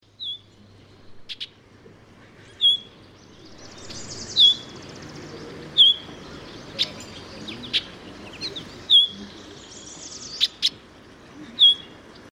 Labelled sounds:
Orchard Oriole (Icterus spurius)
- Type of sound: call, drumming
- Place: Rondeau, ON, Canada
- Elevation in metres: 180
- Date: 2019-05-15 13:30